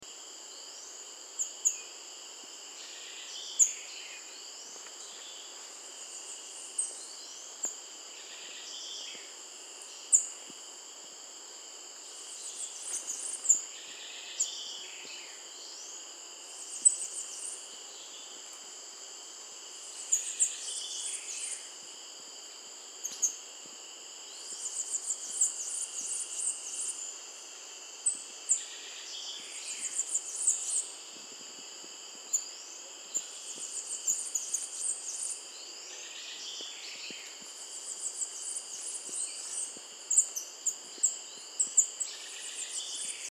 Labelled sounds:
Saffron-crowned Tanager (Tangara xanthocephala)
- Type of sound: call
- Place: Plataforma, San Martin, Peru
- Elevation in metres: 1600
- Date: 2013-09-21 11:31
- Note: High-pass <300 Hz, volume up